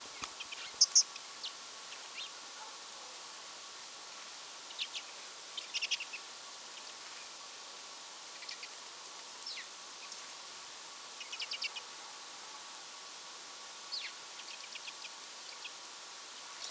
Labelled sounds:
Common Redpoll (Acanthis flammea)
- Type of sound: call
- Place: Cut Bank, Glacier County, Montana, United States
- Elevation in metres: 1100
- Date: 2017-11-08 16:50